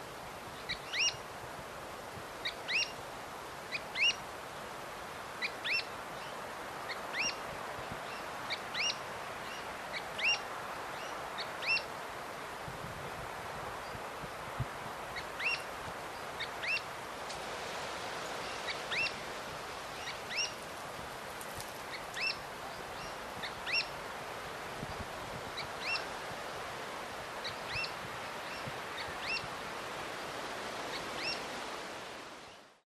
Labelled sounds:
Azara's Spinetail (Synallaxis azarae)
- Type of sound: song